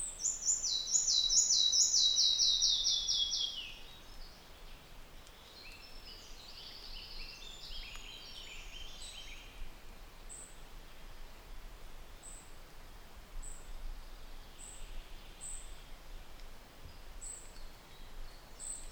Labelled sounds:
Red-breasted Flycatcher (Ficedula parva)
- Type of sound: song